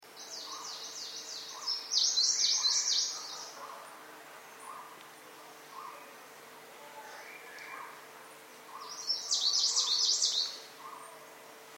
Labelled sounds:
Phylloscopus davisoni